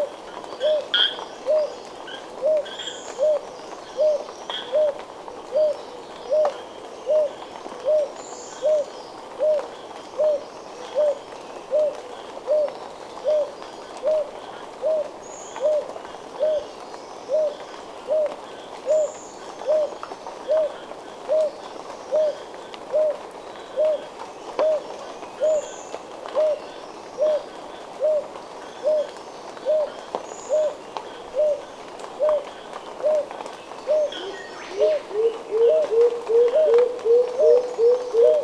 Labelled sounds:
Bronze Ground Dove (Pampusana beccarii)
- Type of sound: song